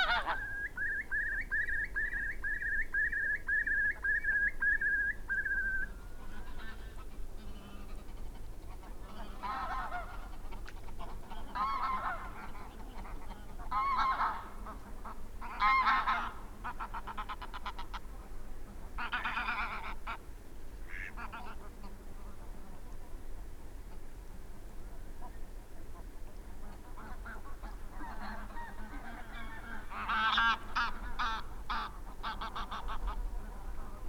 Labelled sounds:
Greylag Goose (Anser anser)
- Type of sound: call